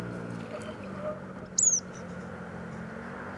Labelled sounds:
Red-throated Pipit (Anthus cervinus)
- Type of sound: call, flight call
- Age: adult
- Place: Hyères, Var, Provence-Alpes-Côte d'Azur, France
- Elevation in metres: 0
- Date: 2021-04-21 14:30